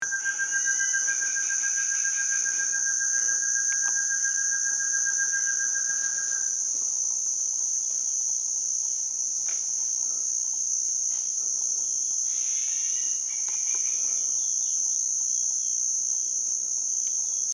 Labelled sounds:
Schwartz's Antthrush (Chamaeza turdina)
- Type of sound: song
- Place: DMI Cuchilla del san juan, Apia risaralda, Colombia
- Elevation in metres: 2200
- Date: 2012-07-25 11:00